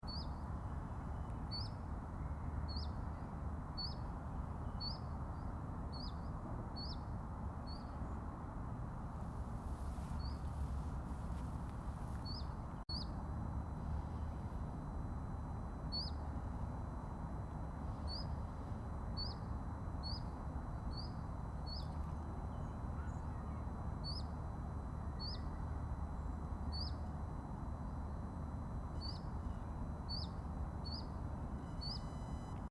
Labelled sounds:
Mountain Chiffchaff (Phylloscopus sindianus)
- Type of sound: call, song
- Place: Erbil, Erbil, Erbil Governorate, Iraq
- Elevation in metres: 380
- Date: 2023-02-04 16:00